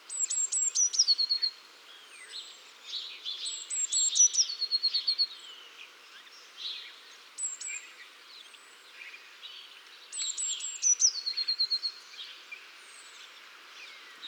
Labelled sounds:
Eurasian Blue Tit (Cyanistes caeruleus)
- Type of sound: song